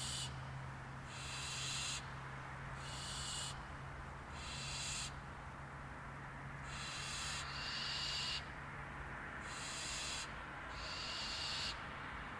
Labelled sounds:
Western Barn Owl (Tyto alba)